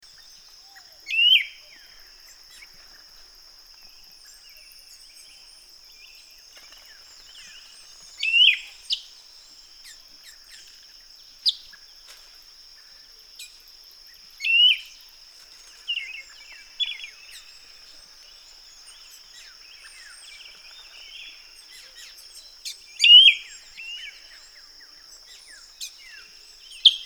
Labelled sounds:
Black-billed Thrush (Turdus ignobilis)
- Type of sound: call, song
- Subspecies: debilis
- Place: Wildsumaco, 5km NW Guagua Sumaco, Napo, Ecuador
- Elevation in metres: 1300
- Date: 2011-01-27 17:30